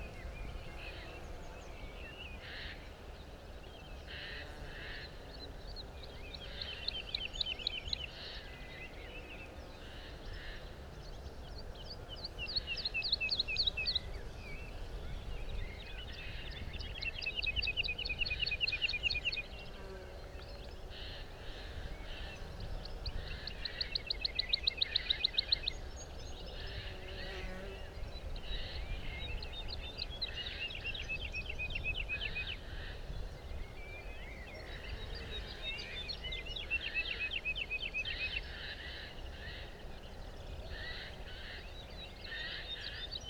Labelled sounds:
Woodlark (Lullula arborea)
- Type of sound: song